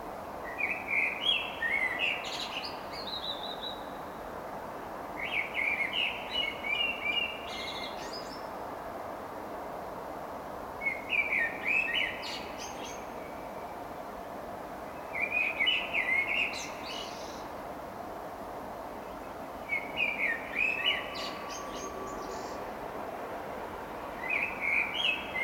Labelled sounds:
Common Blackbird (Turdus merula)
- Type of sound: song
- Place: Burjassot, Valencia, Spain
- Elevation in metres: 40
- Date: 2020-03-26 05:00